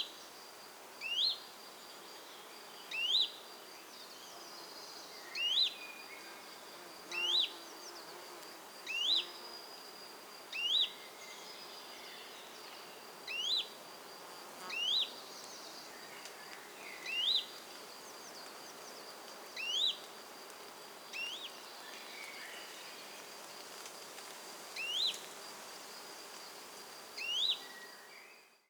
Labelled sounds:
Western Bonelli's Warbler (Phylloscopus bonelli)
- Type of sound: call